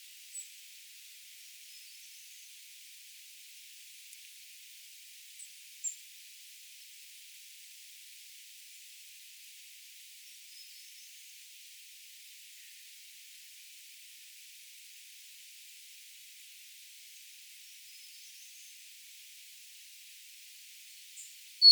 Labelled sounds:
Great Tit (Parus major)
- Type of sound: song